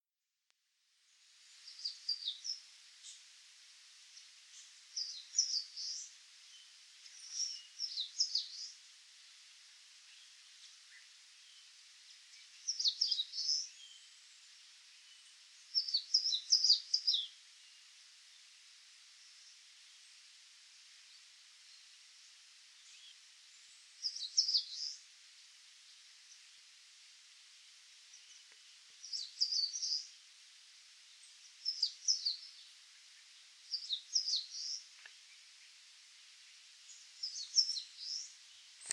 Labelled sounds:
Eastern Crowned Warbler (Phylloscopus coronatus)
- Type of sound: song
- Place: Base of new road to Fraser's Hill. The Gap, Pahang, Malaysia
- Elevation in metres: 900
- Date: 2015-02-15 10:30